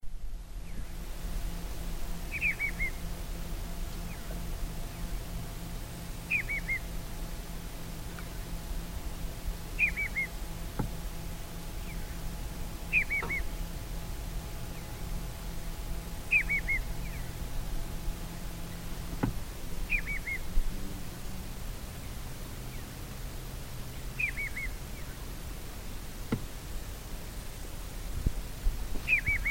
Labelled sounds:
Red-faced Mousebird (Urocolius indicus)
- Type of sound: call
- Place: Camdeboo Conservancy near Graaff Reinet, Eastern Cape, South Africa
- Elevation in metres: 800
- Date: 2014-05-01 08:30